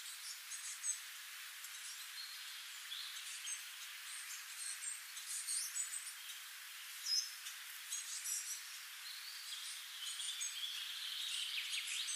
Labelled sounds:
Coal Tit (Periparus ater)
- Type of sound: call